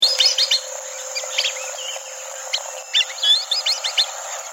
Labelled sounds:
Black-bellied Whistling Duck (Dendrocygna autumnalis)
- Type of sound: flight call
- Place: Near Trinidad, along the road to Santa Cruz, Beni, Bolivia
- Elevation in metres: 125
- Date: 1997-02-18